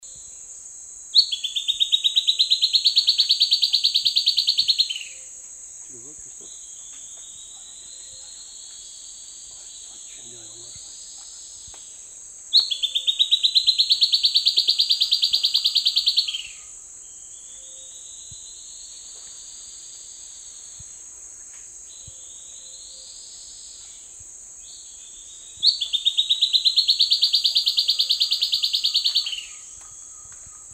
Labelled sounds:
Silvered Antbird (Sclateria naevia)
- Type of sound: song
- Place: Musacarucha, Loreto, Peru
- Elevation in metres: 150
- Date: 2013-06-04 00:00